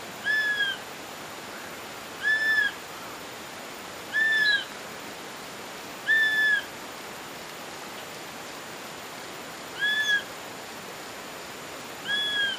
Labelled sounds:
Swainson's Flycatcher (Myiarchus swainsoni)